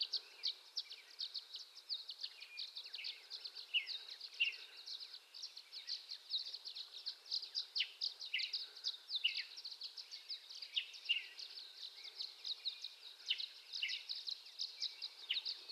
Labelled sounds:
Violet-green Swallow (Tachycineta thalassina)
- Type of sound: dawn song